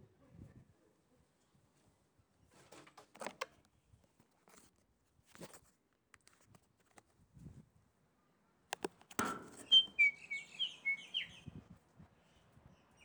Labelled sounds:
Common Myna (Acridotheres tristis)
- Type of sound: song